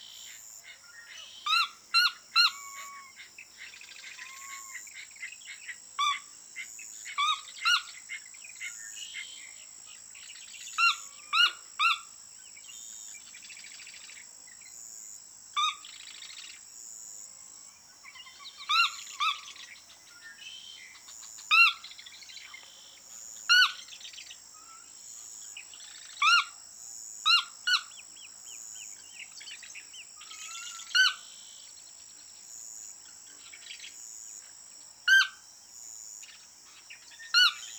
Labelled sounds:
Sora (Porzana carolina)
- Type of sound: call